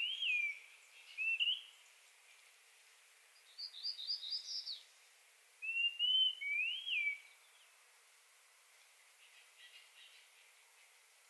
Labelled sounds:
Greater Pewee (Contopus pertinax)